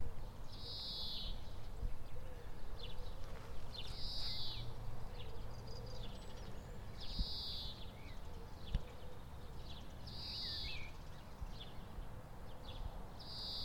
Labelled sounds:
European Greenfinch (Chloris chloris)
- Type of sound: song
- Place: Tarragonès (near Cambrils), Tarragona, Catalunya, Spain
- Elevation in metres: 30
- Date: 2020-05-17 09:00